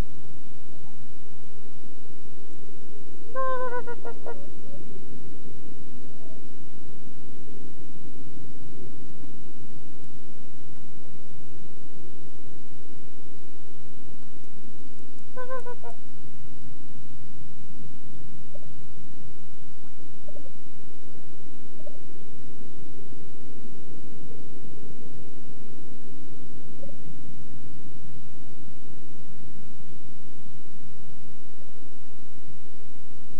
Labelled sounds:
Whooper Swan (Cygnus cygnus)
- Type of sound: call